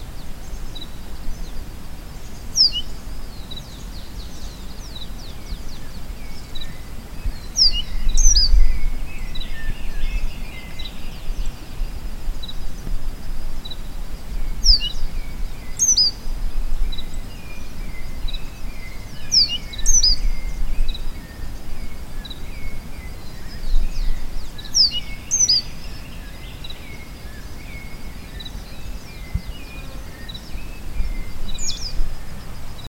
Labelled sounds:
Black-bellied Seedeater (Sporophila melanogaster)
- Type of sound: song